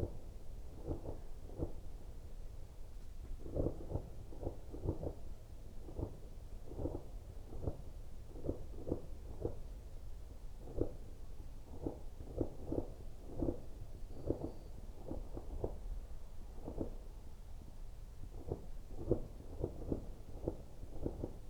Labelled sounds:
Tawny Owl (Strix aluco)
- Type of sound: call